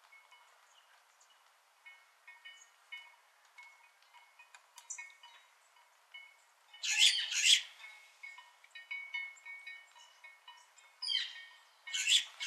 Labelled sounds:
California Scrub Jay (Aphelocoma californica)
- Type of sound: call